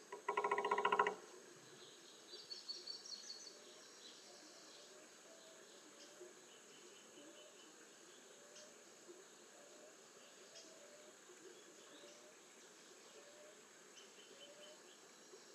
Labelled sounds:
Gila Woodpecker (Melanerpes uropygialis)